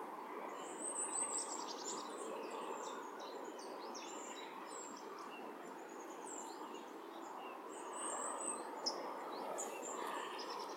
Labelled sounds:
Goldcrest (Regulus regulus)
- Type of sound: call